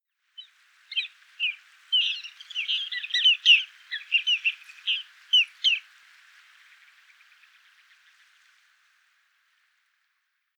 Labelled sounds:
Ruddy Turnstone (Arenaria interpres)
- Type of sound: call
- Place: Le Petit Vieil, Noirmoutier-en-l'Île, Vendée, Pays de la Loire, France
- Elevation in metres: 0
- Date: 2016-07-25 09:36